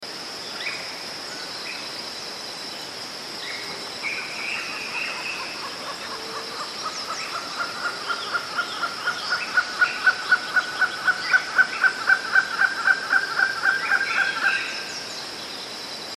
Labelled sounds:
Grey-headed Kite (Leptodon cayanensis)
- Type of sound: song
- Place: Brazil Viçosa, Minas Gerais, Brazil
- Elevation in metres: 800
- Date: 2012-07-09 07:30